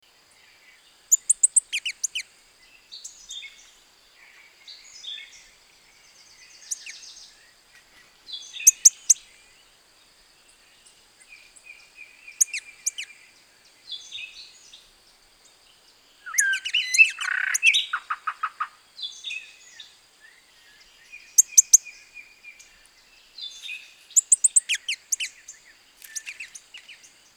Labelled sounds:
Red-headed Tanager (Piranga erythrocephala)
- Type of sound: song?
- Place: Cerro La Bufa, San Sebastián del Oeste, Jalisco, Mexico
- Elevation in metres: 2500
- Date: 2015-05-25 15:20
- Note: song? (or agitated calls) from one of the male birds in XC265131, in response to playback